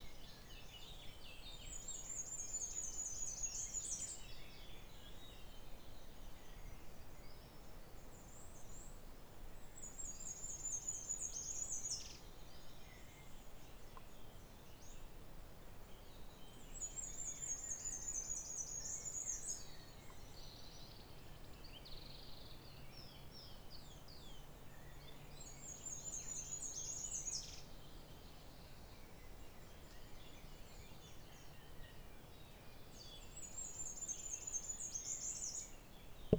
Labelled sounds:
Goldcrest (Regulus regulus)
- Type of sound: song
- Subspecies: sanctaemariae
- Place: Barreiro da Faneca, Vila do Porto, Azores, Portugal
- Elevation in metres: 220
- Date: 2023-04-30 14:10